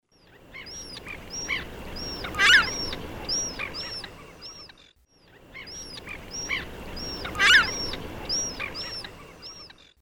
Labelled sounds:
Franklin's Gull (Leucophaeus pipixcan)
- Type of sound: call, single call
- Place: Guayas: "Ecuasal", near Salinas, Santa Elena Peninsula, Ecuador
- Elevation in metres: 10